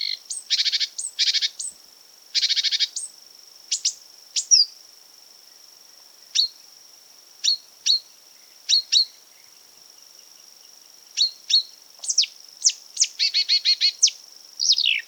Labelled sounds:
Marsh Warbler (Acrocephalus palustris)
- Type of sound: song